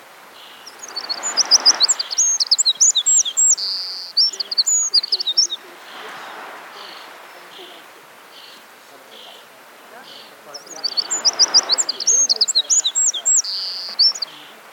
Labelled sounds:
Eurasian Wren (Troglodytes troglodytes)
- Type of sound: song
- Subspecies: fridariensis
- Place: Fair Isle, Shetland Islands, Scotland, United Kingdom
- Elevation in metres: 0
- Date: 2022-05-31 11:00